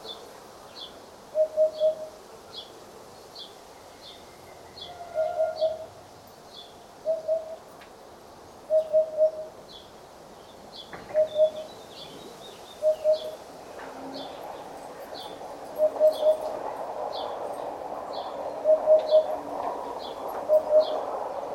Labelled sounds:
Eurasian Hoopoe (Upupa epops)
- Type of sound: song